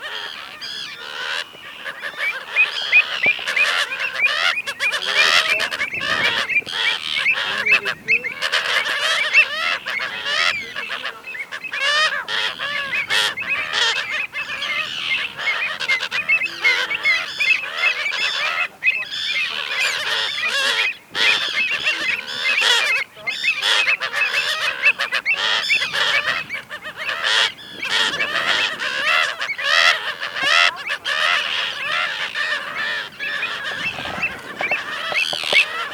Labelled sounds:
Slender-billed Gull (Chroicocephalus genei)
- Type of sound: alarm call, call, flight call
- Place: Hyères, Var, Provence-Alpes-Côte d'Azur, France
- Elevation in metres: 0
- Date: 2017-06-23 09:00